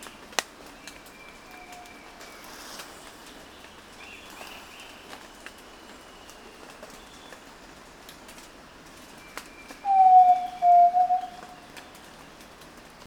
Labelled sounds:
Yellow-legged Tinamou (Crypturellus noctivagus)
- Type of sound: song